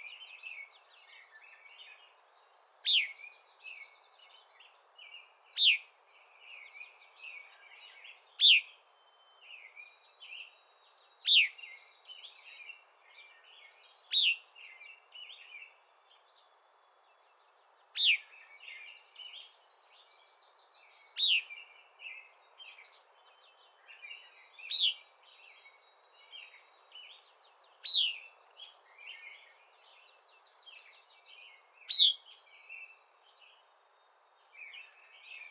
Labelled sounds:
Bicknell's Thrush (Catharus bicknelli)